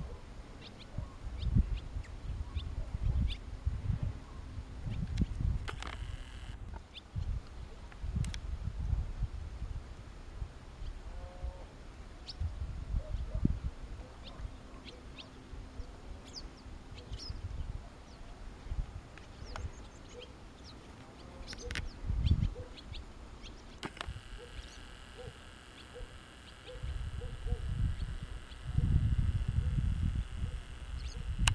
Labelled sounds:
Barn Swallow (Hirundo rustica)
- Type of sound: call